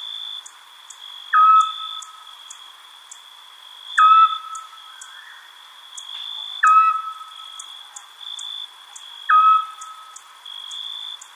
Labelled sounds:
Eurasian Scops Owl (Otus scops)
- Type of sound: song